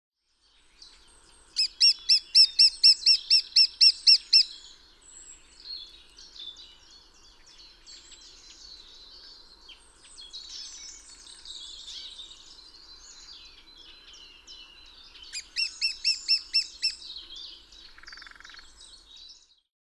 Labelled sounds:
Lesser Spotted Woodpecker (Dryobates minor)
- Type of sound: call
- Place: Hageven, Limburg, Vlaanderen, Belgium
- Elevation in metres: 30
- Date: 2021-03-24 08:30